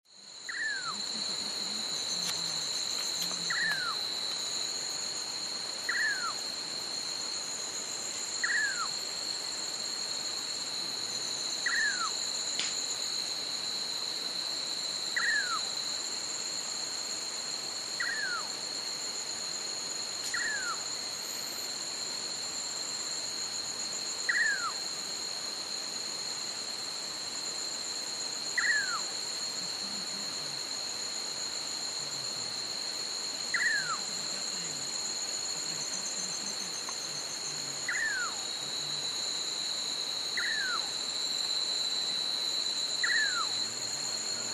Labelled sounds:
Anthony's Nightjar (Nyctidromus anthonyi)
- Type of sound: song
- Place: Reserva Natural La Ceiba (Zapotillo - Loja) El Oro de Pilares, Ecuador
- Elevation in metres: 380
- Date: 2015-04-28 21:00